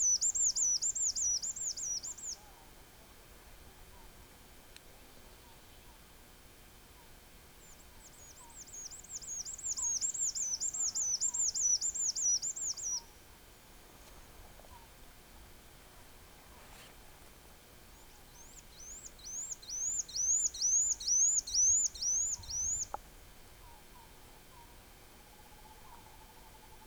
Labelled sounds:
Indochinese Bush Lark (Mirafra erythrocephala)
- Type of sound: song